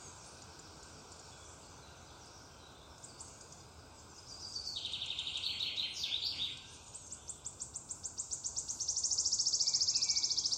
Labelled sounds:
Wood Warbler (Phylloscopus sibilatrix)
- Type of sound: song